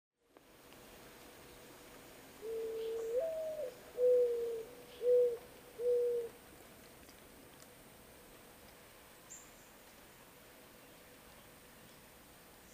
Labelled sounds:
Mourning Dove (Zenaida macroura)
- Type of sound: song
- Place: River Lakes Conservation Area near Viera, Brevard Co, Florida, United States
- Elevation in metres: 0
- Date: 2018-03-19 10:07